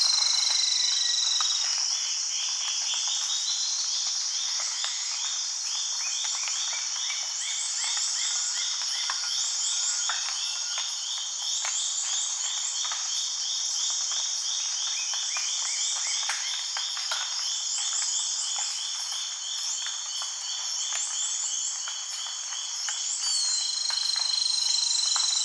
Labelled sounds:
White-chested Puffbird (Malacoptila fusca)
- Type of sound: song